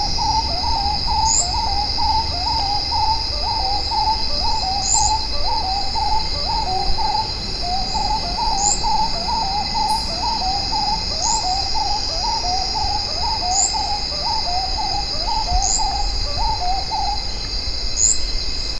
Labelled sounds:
Marbled Wood Quail (Odontophorus gujanensis)
- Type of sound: call